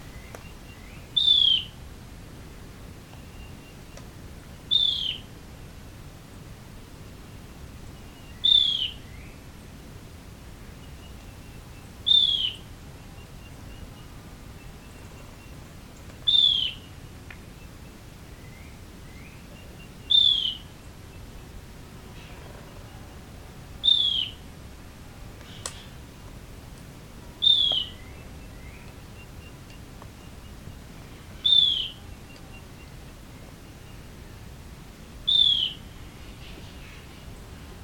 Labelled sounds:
Sierra Nevada Antpitta (Grallaria spatiator)
- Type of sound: call
- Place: San Lorenzo road, Santa Marta mountains, Magdalena, Colombia
- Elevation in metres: 2200
- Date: 2016-04-04 07:00